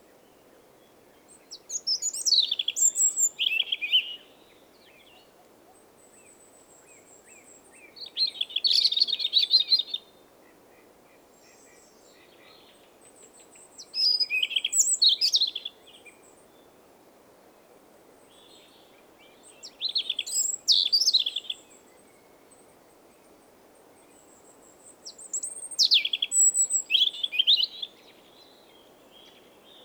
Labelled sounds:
European Robin (Erithacus rubecula)
- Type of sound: song
- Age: adult
- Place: Gmina Czernichów (near Wilkowice), Powiat bielski, Województwo Śląskie, Poland
- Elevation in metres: 900
- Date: 2023-04-22 19:30
- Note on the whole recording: Coniferous forest in low mountains. Very close to mountain hut. No edit